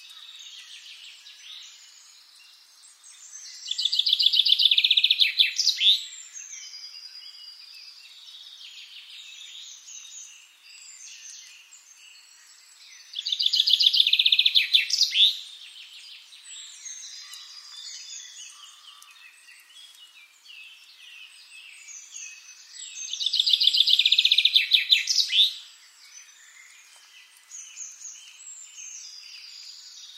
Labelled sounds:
Common Chaffinch (Fringilla coelebs)
- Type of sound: song